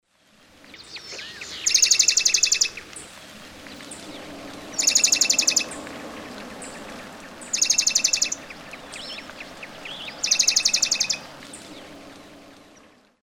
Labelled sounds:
Tumbes Sparrow (Rhynchospiza stolzmanni)
- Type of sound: song
- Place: Loja: Celica-El Empalme road, Ecuador
- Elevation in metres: 900